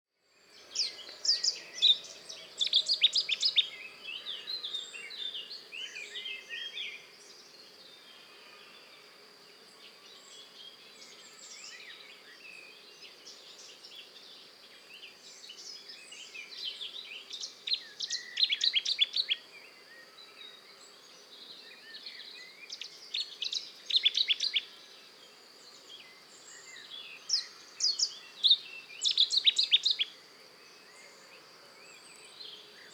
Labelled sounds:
Cetti's Warbler (Cettia cetti)
- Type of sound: song
- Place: Cordes-sur-Ciel, Tarn, Occitanie, France
- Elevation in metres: 200
- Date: 2024-04-13 11:35